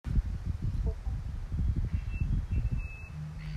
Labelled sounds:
Little Grassbird (Poodytes gramineus)
- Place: Epstein St (near Reservoir), Darebin City, Victoria, Australia
- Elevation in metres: 70
- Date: 2020-11-26 18:00
- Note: Recorded on an iPhone 8